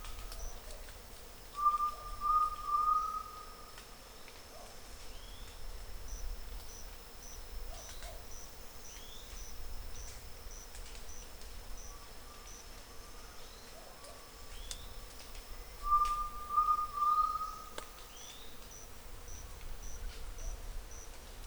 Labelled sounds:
Undulated Tinamou (Crypturellus undulatus)
- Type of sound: song